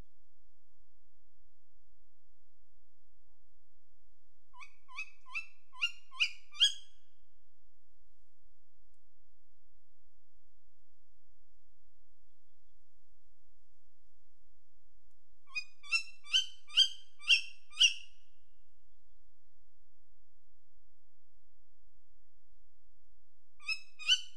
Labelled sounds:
Tawny Owl (Strix aluco)
- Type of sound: call